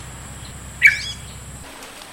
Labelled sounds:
Yellow-vented Bulbul (Pycnonotus goiavier)
- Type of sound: call
- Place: Sepilok Forest Edge Resort, Sepilok, Sabah, Borneo, Malaysia
- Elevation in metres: 20
- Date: 2013-08-18 13:00